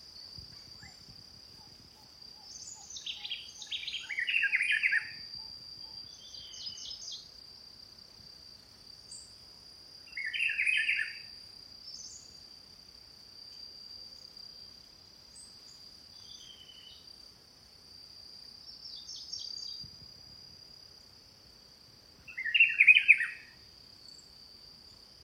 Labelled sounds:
Rufous-browed Peppershrike (Cyclarhis gujanensis)
- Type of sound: song